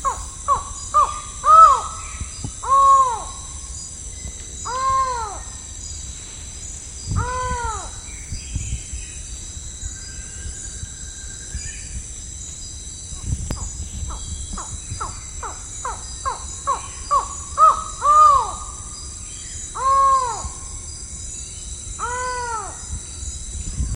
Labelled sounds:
Collared Forest Falcon (Micrastur semitorquatus)
- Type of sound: call